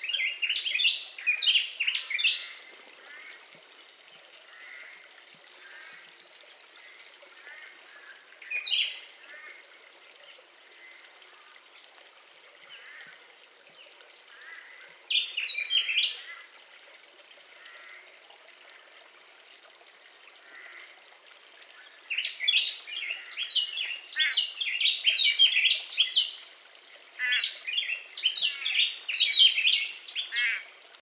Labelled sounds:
Chestnut-capped Brushfinch (Arremon brunneinucha)
- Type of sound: song